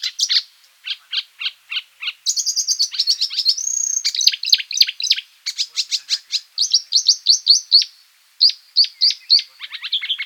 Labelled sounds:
Marsh Warbler (Acrocephalus palustris)
- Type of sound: song